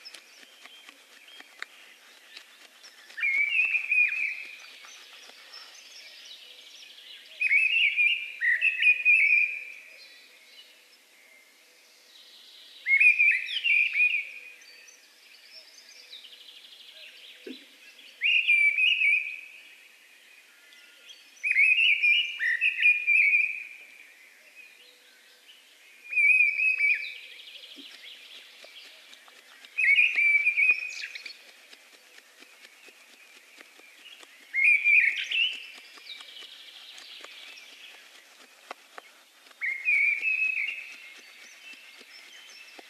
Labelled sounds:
Mistle Thrush (Turdus viscivorus)
- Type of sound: song